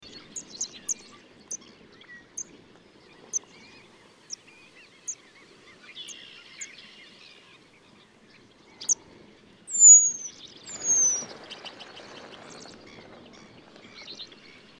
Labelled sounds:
White-rumped Sandpiper (Calidris fuscicollis)
- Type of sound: call
- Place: Belzoni, Humphreys County, Mississippi, United States
- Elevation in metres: 30
- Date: 2016-05-11 13:00
- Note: birds seen in converted catfish ponds. many shorebirds present. bird flew away singly and returned to the mixed flock and gave the alarm call heard at the end of the recording. this call made the whole flock flush and move away